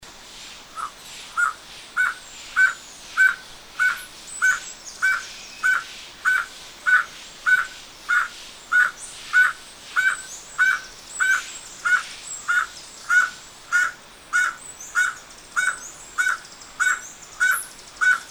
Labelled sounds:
Crimson-rumped Toucanet (Aulacorhynchus haematopygus)
- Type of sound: song
- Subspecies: sexnotatus
- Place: Tandayapa Bird Lodge, Tandayapa Valley, Pichincha, Ecuador
- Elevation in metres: 1750
- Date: 2012-02-07 11:20